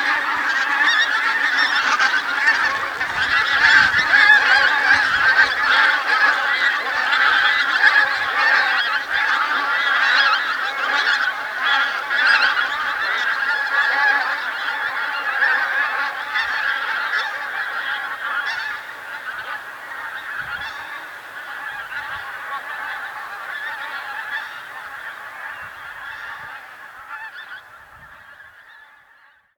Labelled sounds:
Pink-footed Goose (Anser brachyrhynchus)